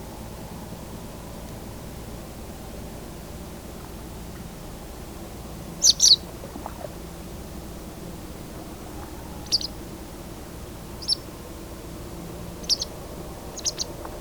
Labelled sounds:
White Wagtail (Motacilla alba)